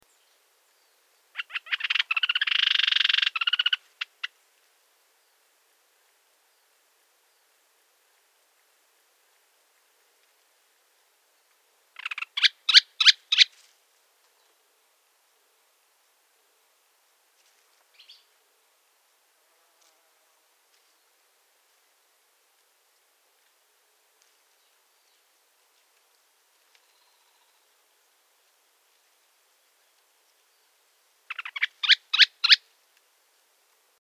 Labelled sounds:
Russet-bellied Spinetail (Synallaxis zimmeri)
- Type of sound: song
- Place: San Damian, Ancash, Peru
- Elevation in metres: 1500
- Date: 2010-01-26 12:00
- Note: the first strophe in this cut was heard a few times, akways given upon beginning a song bout and never trwice in a row. Call or some alternate song type?